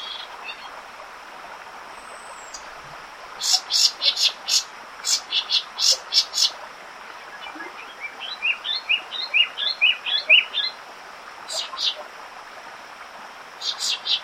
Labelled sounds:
Brown Tit-Babbler (Macronus striaticeps)
- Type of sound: call